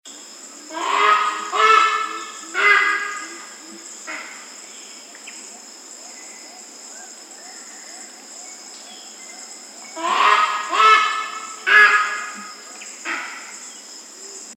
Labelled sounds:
Black-billed Brushturkey (Talegalla fuscirostris)
- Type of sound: call
- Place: Varirata National Park, National Capital District, Papua New Guinea
- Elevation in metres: 750
- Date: 2007-01-02 06:55
- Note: Ref.: NK (A 285-291, 293-303)